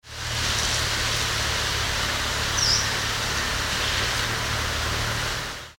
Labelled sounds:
Yellow-browed Warbler (Phylloscopus inornatus)
- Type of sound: call
- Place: Gamla Oxelösund, Sweden
- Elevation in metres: 10
- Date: 2022-10-03 11:21